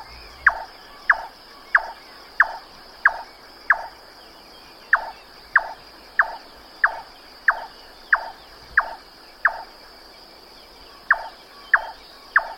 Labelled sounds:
Large-tailed Nightjar (Caprimulgus macrurus)
- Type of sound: song